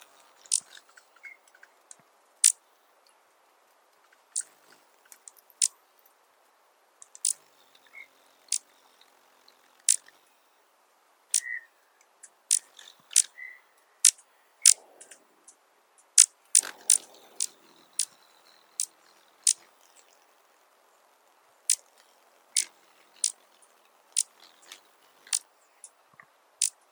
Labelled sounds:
Purple-backed Thornbill (Ramphomicron microrhynchum)
- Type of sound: call